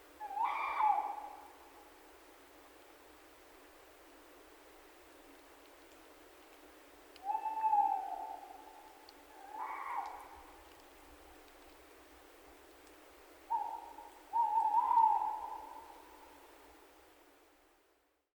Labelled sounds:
Tawny Owl (Strix aluco)